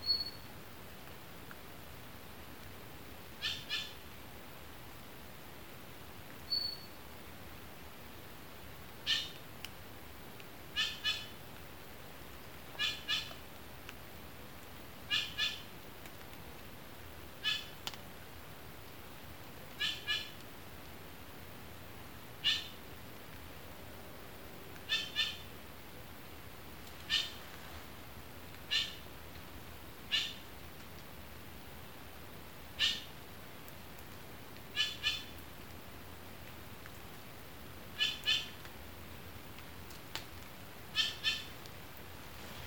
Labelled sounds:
Black-collared Jay (Cyanolyca armillata)